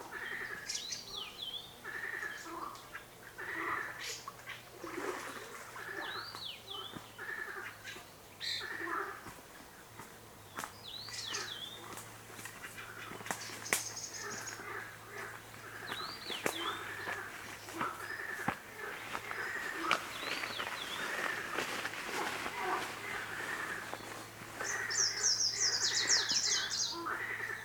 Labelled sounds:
Greenish Warbler (Phylloscopus trochiloides)
- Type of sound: song